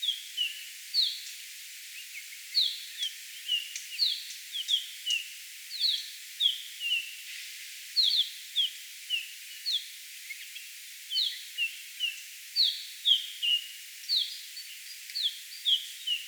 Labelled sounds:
Scarlet-chested Sunbird (Chalcomitra senegalensis)
- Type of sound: song